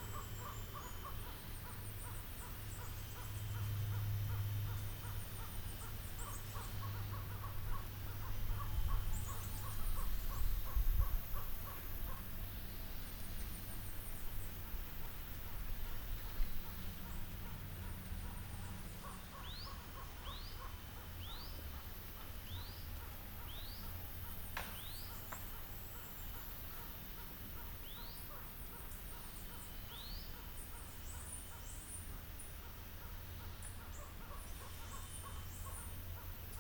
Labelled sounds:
Slaty-tailed Trogon (Trogon massena)
- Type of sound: song